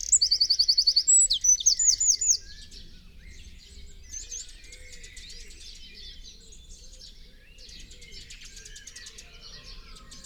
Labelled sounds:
Eurasian Wren (Troglodytes troglodytes)
- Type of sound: song